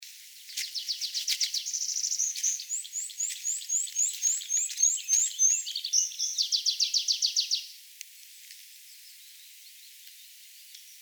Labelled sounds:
Tree Pipit (Anthus trivialis)
- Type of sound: call, song
- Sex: male
- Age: adult
- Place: Pieszyce, Powiat dzierżoniowski, Dolnośląskie, Poland
- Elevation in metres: 950
- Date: 2020-06-11 13:00